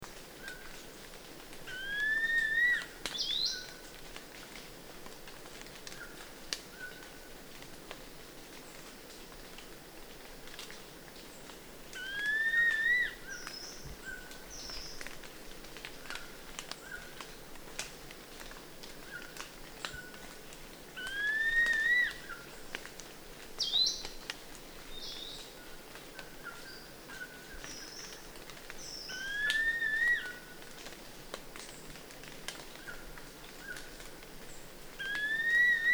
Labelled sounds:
Rufous-tailed Flatbill (Ramphotrigon ruficauda)
- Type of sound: song
- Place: Saracá Taquera National Forest, State of Pará, Brazil
- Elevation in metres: 70
- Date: 2020-11-06 07:00